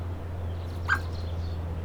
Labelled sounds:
Common Blackbird (Turdus merula)
- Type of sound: call
- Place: Gimillan, Cogne, Valle d'Aosta, Italy
- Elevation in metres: 1787
- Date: 2024-04-05 08:25